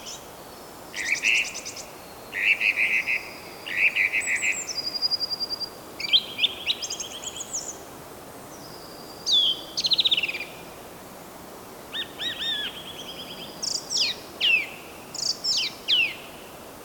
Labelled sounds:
Song Thrush (Turdus philomelos)
- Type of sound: song